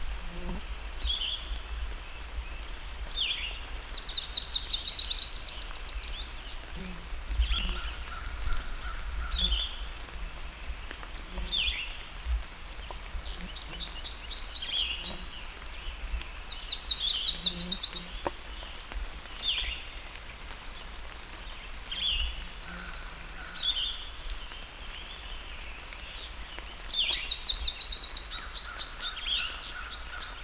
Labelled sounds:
Cerulean Warbler (Setophaga cerulea)
- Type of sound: song
- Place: Shawnee State Forest, Scioto County, Ohio, United States
- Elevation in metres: 180
- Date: 2018-05-05 07:40